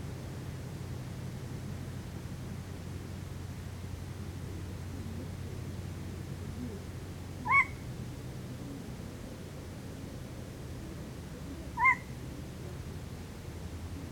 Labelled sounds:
Tawny Owl (Strix aluco)
- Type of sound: call